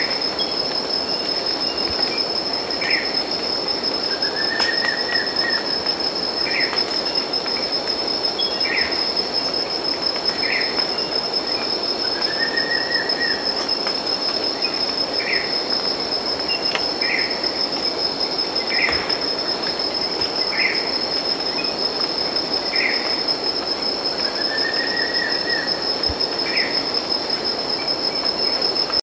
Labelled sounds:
Greyish Mourner (Rhytipterna simplex)
- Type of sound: call